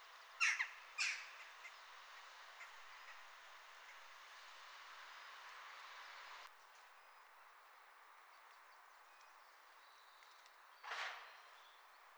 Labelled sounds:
Western Jackdaw (Coloeus monedula)
- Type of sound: call